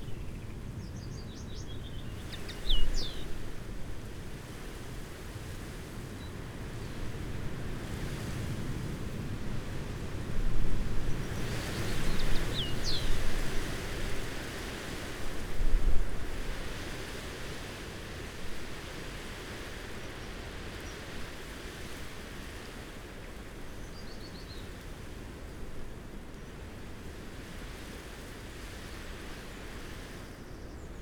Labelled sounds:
Common Linnet (Linaria cannabina)
- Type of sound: song